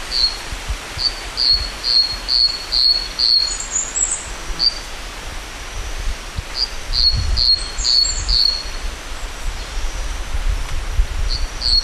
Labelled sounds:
Javan Bush Warbler (Locustella montis)
- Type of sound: song
- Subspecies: timorensis
- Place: Apui, Alor, Indonesia
- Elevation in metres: 1400
- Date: 2009-09-09
- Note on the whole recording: warbling song. See Trainor et al. (2011). Often called Locustella timorensis